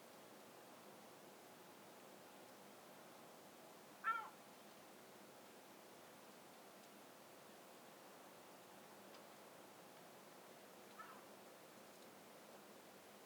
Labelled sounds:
Lesser Black-backed Gull (Larus fuscus)
- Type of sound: flight call, nocturnal flight call
- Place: Ida Gerhard, Netherlands
- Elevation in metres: 10
- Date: 2021-04-23 01:32
- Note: pitfall for Great Bittern!